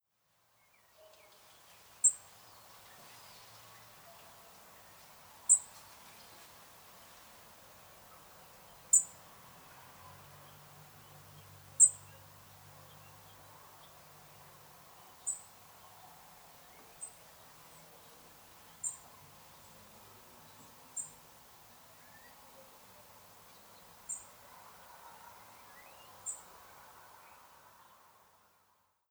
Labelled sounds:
European Robin (Erithacus rubecula)
- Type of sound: call
- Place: Sant'Egidio alla Vibrata, TE, Italy
- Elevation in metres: 240
- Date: 2017-12-23 15:30
- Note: Calling from a service tree, few metres from the feeder